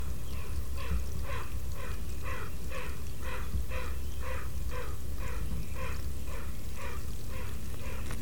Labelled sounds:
Tufted Duck (Aythya fuligula)
- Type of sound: flight call, nocturnal flight call
- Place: Great Britain (near Hunmanby), North Yorkshire, England, United Kingdom
- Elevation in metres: 60
- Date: 2021-05-26 03:19